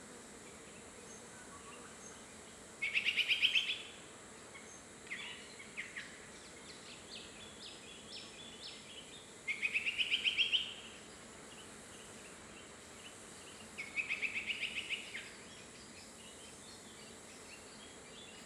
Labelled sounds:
Spangled Drongo (Dicrurus bracteatus)
- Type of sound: call
- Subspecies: bracteatus
- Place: Russell River NP, Queensland, Australia
- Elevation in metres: 10
- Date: 2020-01-19 08:00
- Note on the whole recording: Atypical calls